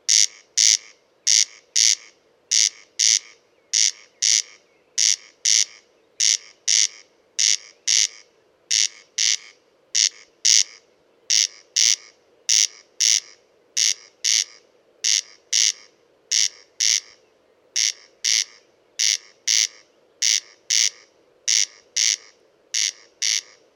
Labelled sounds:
Corn Crake (Crex crex)
- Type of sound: song